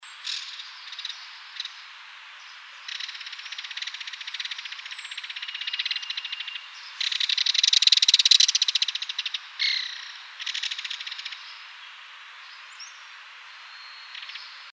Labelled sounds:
Belted Kingfisher (Megaceryle alcyon)
- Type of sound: call
- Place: Fish Creek, near Hyder, Alaska, United States
- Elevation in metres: 40
- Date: 2014-06-24 07:46
- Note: two birds calling (interacting?) along a noisy stream